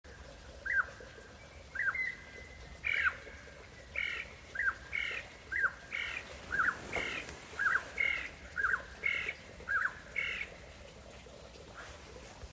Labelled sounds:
Grey-sided Scimitar Babbler (Erythrogenys swinhoei)
- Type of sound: call, song
- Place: Shangrao Shi, Jiangxi Sheng, China
- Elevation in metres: 70
- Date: 2021-01-25 12:00